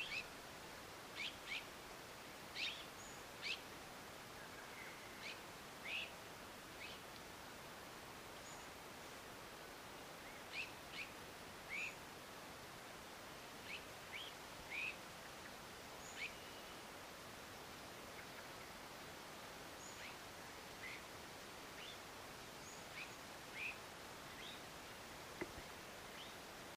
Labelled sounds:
Iberian Magpie (Cyanopica cooki)
- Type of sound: call